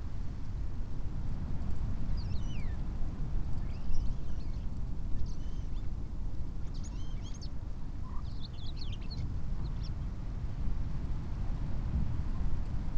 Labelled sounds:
Common Starling (Sturnus vulgaris)